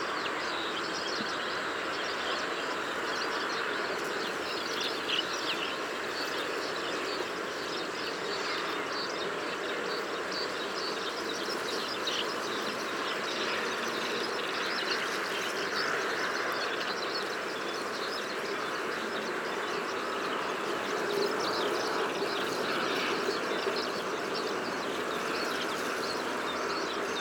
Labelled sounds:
Oriental Skylark (Alauda gulgula)
- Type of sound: song